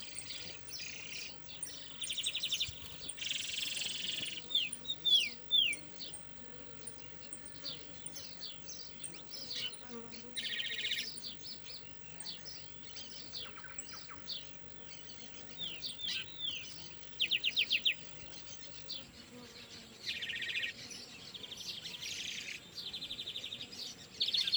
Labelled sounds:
Unicolored Blackbird (Agelasticus cyanopus)